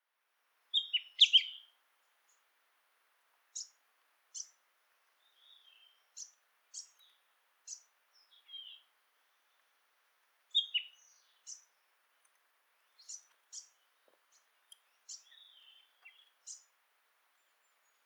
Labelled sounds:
Striated Bulbul (Alcurus striatus)
- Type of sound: call
- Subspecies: paulus
- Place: Phou Sam Soum, Xiangkhouang Province, Laos
- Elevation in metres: 2400
- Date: 2021-01-19 14:00
- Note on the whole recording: Two birds calling while perched in a tree